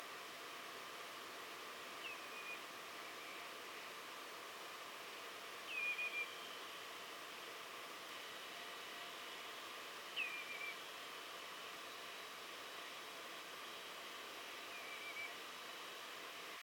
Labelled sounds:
Common Redshank (Tringa totanus)
- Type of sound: nocturnal flight call
- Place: Casa Vilanova i la Geltrú, Catalunya, Spain
- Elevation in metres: 20
- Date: 2021-05-07 04:09
- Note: NocMig in the catalan coast